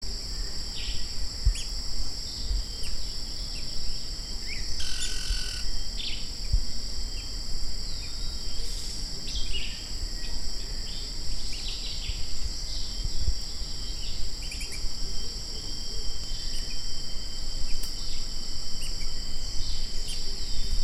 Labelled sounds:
Northern Bentbill (Oncostoma cinereigulare)
- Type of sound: call, song
- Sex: female, male
- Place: Cañon del Sumidero, Chiapas, Mexico
- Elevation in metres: 1200
- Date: 2013-05-25 10:00